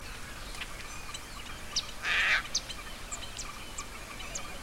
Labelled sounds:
Caspian Tern (Hydroprogne caspia)
- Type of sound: call
- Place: Manzanillo Airport Marshes, Colima 0 -, Mexico
- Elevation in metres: 50
- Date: 2002-03-27 17:30